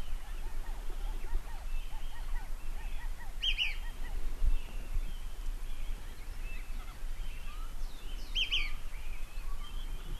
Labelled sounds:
Chilean Elaenia (Elaenia chilensis)
- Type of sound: song